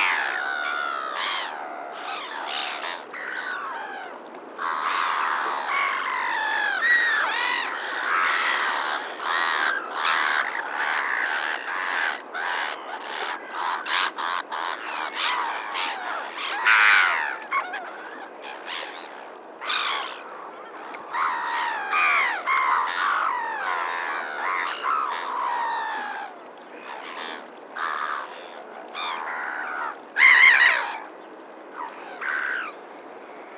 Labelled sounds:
Black-headed Gull (Chroicocephalus ridibundus)